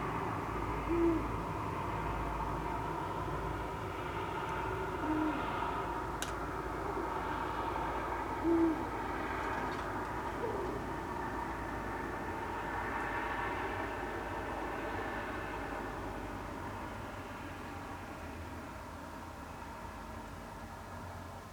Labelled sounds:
Eurasian Eagle-Owl (Bubo bubo)